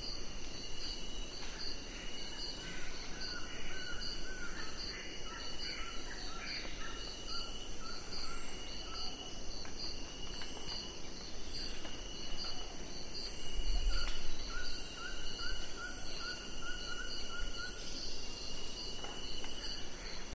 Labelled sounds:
Wing-barred Piprites (Piprites chloris)
- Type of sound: song